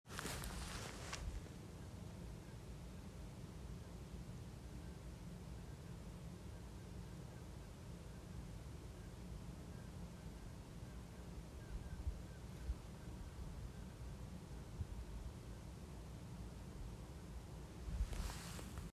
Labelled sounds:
Common Scoter (Melanitta nigra)
- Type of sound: nocturnal flight call
- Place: Tenndosan (near Linköping), Linköping Municipality, Östergötlands län, Sweden
- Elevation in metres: 80
- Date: 2023-05-13 23:30